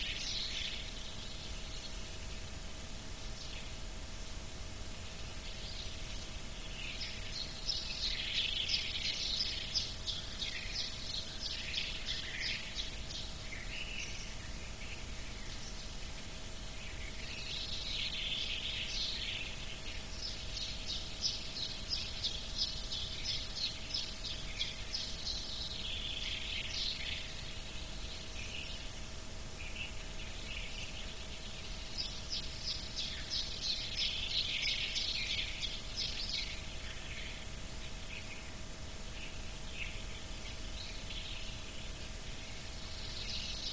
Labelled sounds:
Common Chiffchaff (Phylloscopus collybita)
- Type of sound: song